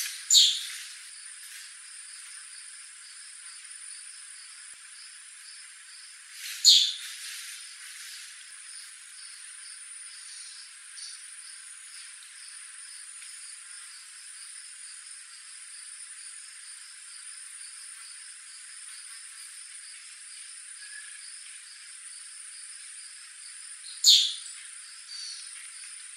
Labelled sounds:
Red-headed Manakin (Ceratopipra rubrocapilla)
- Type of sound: call
- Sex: male
- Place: Cristalino Jungle Lodge, MT, Brazil
- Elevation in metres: 260
- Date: 2017-09-04 14:00